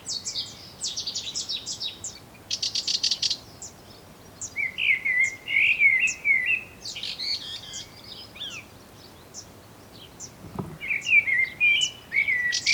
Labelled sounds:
Common Blackbird (Turdus merula)
- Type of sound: song